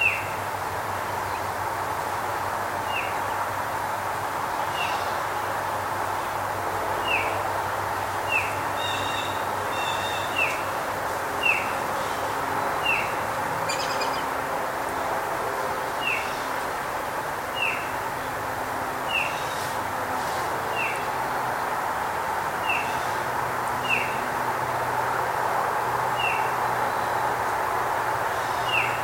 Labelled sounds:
Baltimore Oriole (Icterus galbula)
- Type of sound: song